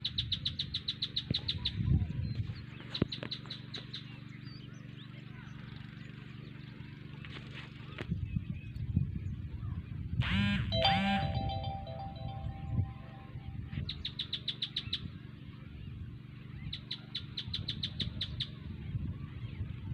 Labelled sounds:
Grey-headed Kingfisher (Halcyon leucocephala)
- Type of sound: call
- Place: Mandegee farm, oloitoktok, Kenya
- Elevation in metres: 1500
- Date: 2020-09-29 10:08